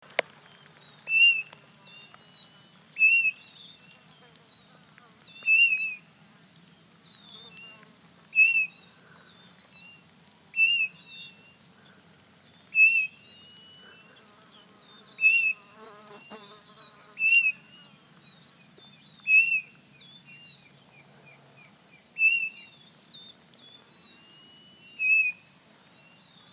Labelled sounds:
Ant-eating Chat (Myrmecocichla formicivora)
- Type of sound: call
- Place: Benfontijn Gamereserve, Lejweleputswa, Free State, South Africa
- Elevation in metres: 1200
- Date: 2013-01-18